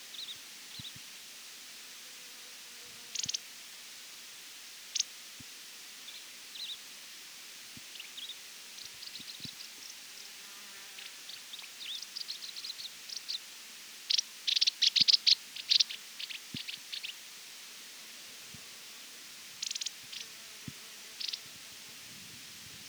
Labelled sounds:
Long-billed Crombec (Sylvietta rufescens)